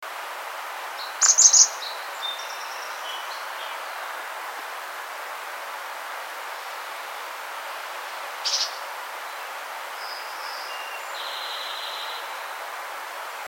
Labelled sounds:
Black-capped Chickadee (Poecile atricapillus)
- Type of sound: call
- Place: 2310 North Wygant Street, North Portland, Multnomah County, Oregon, United States
- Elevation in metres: 60
- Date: 2019-06-02 06:46